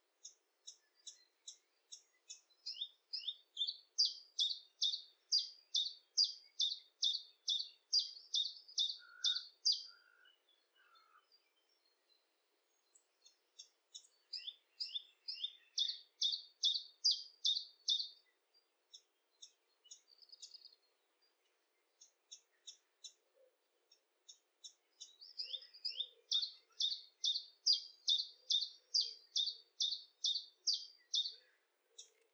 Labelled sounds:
Common Chiffchaff (Phylloscopus collybita)
- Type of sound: song